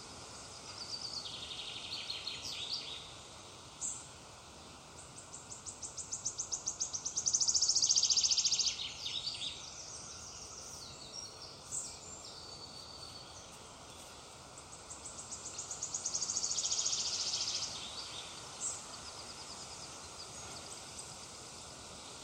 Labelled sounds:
Wood Warbler (Phylloscopus sibilatrix)
- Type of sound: song